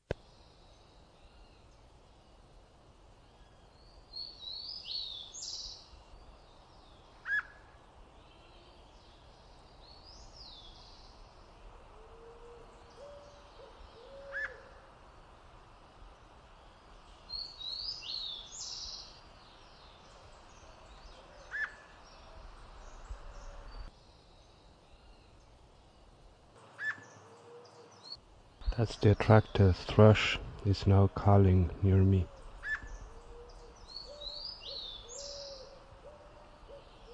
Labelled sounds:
White-necked Thrush (Turdus albicollis)
- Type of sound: call
- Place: Estancia La Candelaria, Lobos, Provincia de Buenos Aires, Argentina
- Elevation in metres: 40
- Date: 1998-09-29 13:00